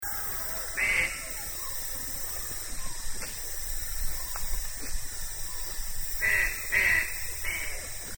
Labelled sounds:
Slender-billed Crow (Corvus enca)
- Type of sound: call
- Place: north-east of Kawalu, Peleng (site 2), Indonesia
- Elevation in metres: 50
- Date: 2011-06-26 07:00